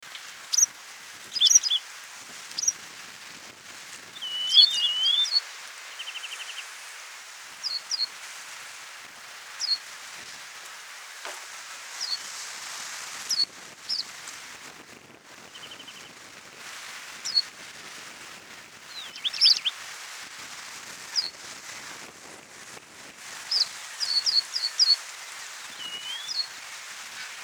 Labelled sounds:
Cape Wagtail (Motacilla capensis)
- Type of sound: song
- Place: Greater Hermanus (near Betty's Bay), Overberg District Municipality, Western Cape, South Africa
- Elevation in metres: 0
- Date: 2018-07-30 12:01
- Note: I take this to be the bird's (or birds') song(s). Prior to my making this recording, the bird was (the birds were?) singing more vigorously. This is the tail end of the song, or song-like utterance. Low-frequency ambient sound (surf, wind) filtered out